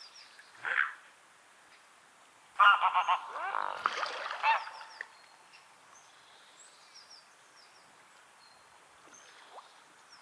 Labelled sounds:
Mute Swan (Cygnus olor)
- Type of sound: call